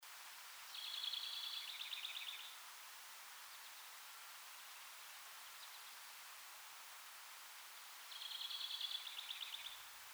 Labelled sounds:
House Wren (Troglodytes aedon)
- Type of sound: song
- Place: Stony Creek Metropark, Macomb County, Michigan, United States
- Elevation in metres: 240
- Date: 2016-06-29 12:30